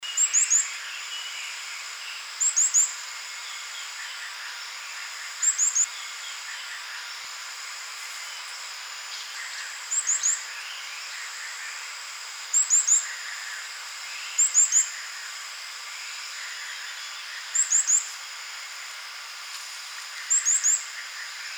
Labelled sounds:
Chestnut-bellied Tit (Sittiparus castaneoventris)
- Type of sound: song
- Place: Heping District, Taichung City, Taiwan
- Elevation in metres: 800
- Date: 2014-05-08 12:44
- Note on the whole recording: Same birds as XC187693 (a pair, but only one bird calling)